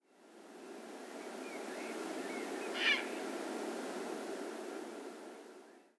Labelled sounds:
Grey Heron (Ardea cinerea)
- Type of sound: flight call
- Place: Tychy Hetmańska (near Tychy), Tychy, śląskie, Poland
- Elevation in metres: 260
- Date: 2019-05-08 04:09